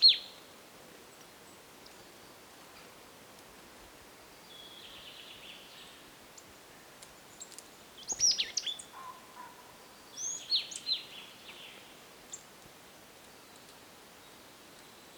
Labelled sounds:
Marsh Tit (Poecile palustris)